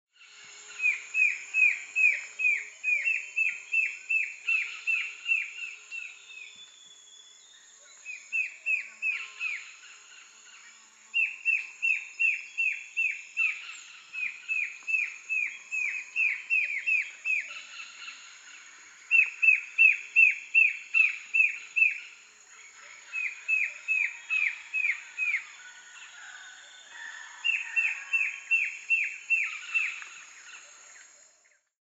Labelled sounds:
Black-headed Antbird (Percnostola rufifrons)
- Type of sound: song
- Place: Mozeskreek area, W Suriname, Suriname
- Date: 2014-03-14 07:00